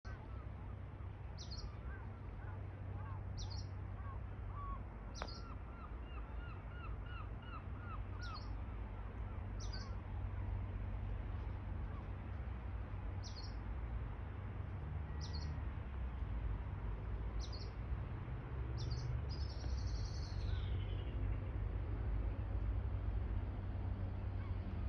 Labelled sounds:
Hume's Leaf Warbler (Phylloscopus humei)
- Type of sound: call
- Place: Eastbourne, East Sussex, England, United Kingdom
- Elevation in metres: 20
- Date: 2022-03-25 08:30